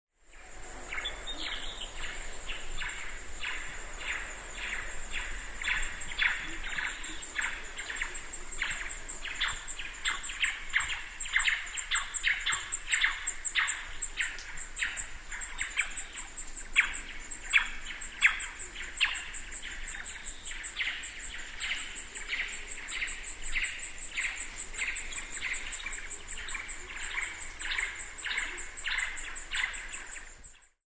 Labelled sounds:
Greater Vasa Parrot (Coracopsis vasa)
- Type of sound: call
- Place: Ankarafantsika NP, Mahajanga, Madagascar
- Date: 2012-10-10 18:00